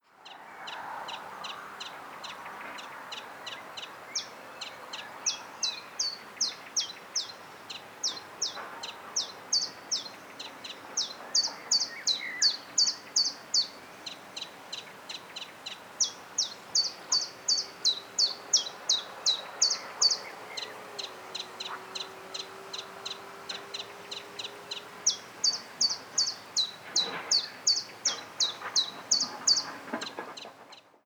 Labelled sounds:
Common Chiffchaff (Phylloscopus collybita)
- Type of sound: song
- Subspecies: collybita
- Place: Hostun, Drôme, Rhône-Alpes, France
- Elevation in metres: 240
- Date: 2015-06-18 15:30